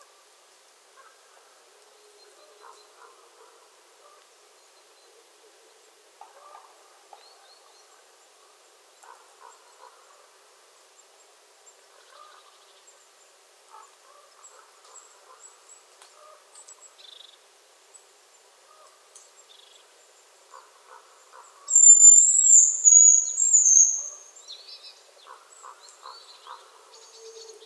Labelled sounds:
Hazel Grouse (Tetrastes bonasia)
- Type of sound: song